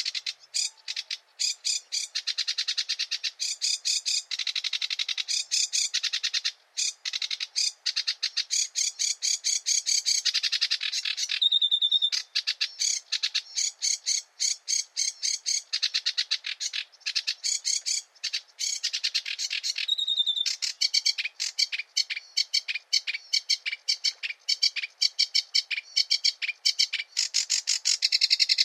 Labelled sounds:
Sedge Warbler (Acrocephalus schoenobaenus)
- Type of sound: song